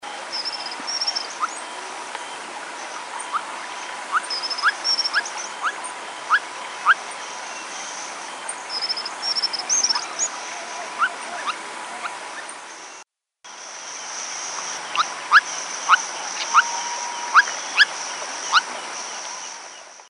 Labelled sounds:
Plain-tailed Nighthawk (Nyctiprogne vielliardi)
- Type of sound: flight call
- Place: Mocambinho, MG, Brazil
- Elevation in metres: 550
- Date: 1999-12-20 20:00
- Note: Right bank of Rio São Francisco. Calls by one or two of 30-50 birds flying low over the river